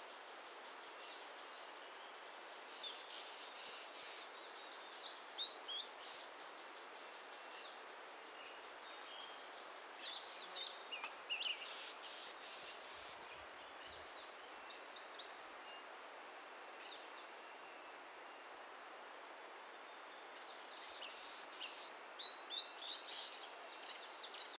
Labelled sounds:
Rufous-tailed Antbird (Drymophila genei)
- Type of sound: song